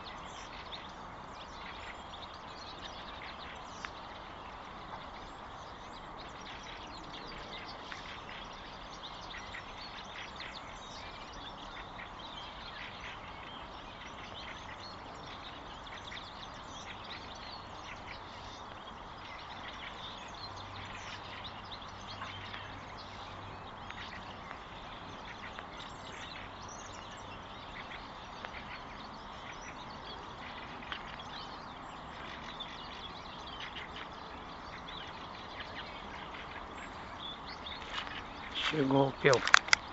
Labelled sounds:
European Goldfinch (Carduelis carduelis)
- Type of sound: song